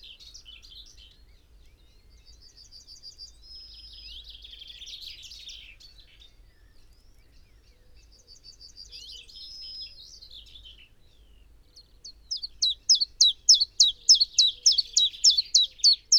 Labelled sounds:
Common Chiffchaff (Phylloscopus collybita)